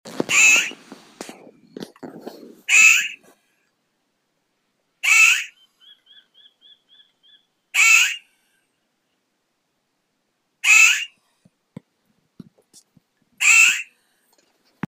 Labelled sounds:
Chestnut Forest Rail (Rallicula rubra)
- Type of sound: song
- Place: near Lake Habbema, Snow Mountains, Papua, Indonesia
- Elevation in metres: 2800
- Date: 2017-07-08 07:30